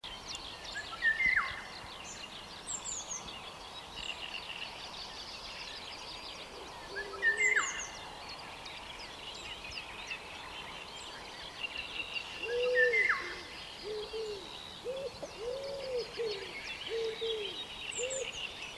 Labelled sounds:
Eurasian Golden Oriole (Oriolus oriolus)
- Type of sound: song
- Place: Lock N of Parey environment, Germany
- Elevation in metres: 30
- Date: 2021-05-17 11:27